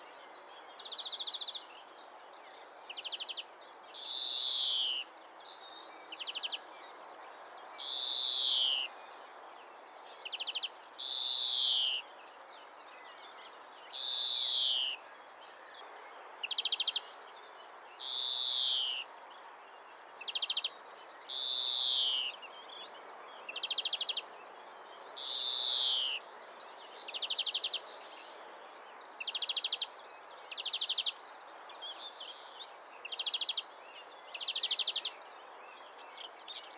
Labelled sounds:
European Greenfinch (Chloris chloris)
- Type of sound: song
- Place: Great Britain (near Brentwood), Essex, England, United Kingdom
- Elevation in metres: 50
- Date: 2019-05-02 06:00
- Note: The bird was in a tall hedge in a country park